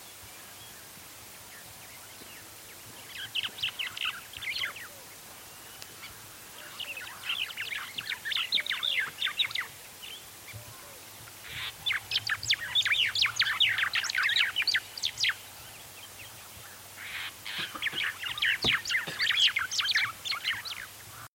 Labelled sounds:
White-browed Sparrow-Weaver (Plocepasser mahali)
- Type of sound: song
- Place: Mountain Zebra Park, Cradock, Eastern Cape, South Africa
- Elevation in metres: 1100
- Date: 2014-08-24 12:00